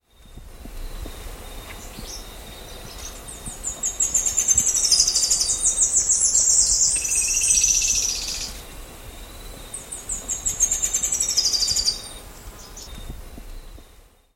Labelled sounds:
Tepui Whitestart (Myioborus castaneocapilla)
- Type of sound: song
- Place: La Escalera, Bolívar, Venezuela
- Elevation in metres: 1400
- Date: 2010-02-13 00:00